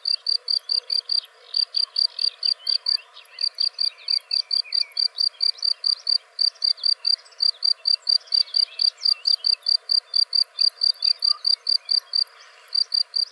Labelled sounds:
Field Cricket (Gryllus campestris)
- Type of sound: song